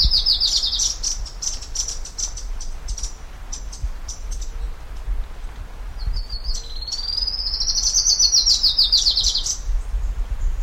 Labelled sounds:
Pale-legged Warbler (Myiothlypis signata)